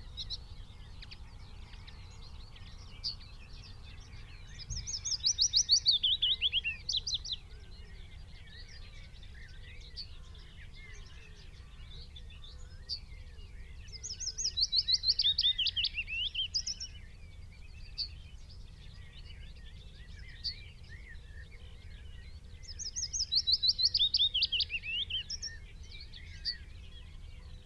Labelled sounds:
Willow Warbler (Phylloscopus trochilus)
- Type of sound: song